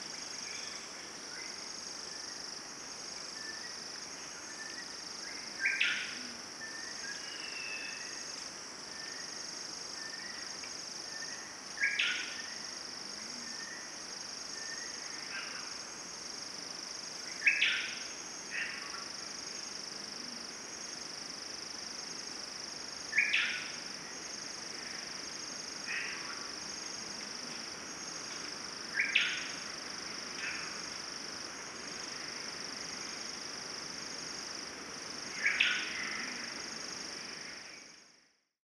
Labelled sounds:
Black-sided Robin (Poecilodryas hypoleuca)
- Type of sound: call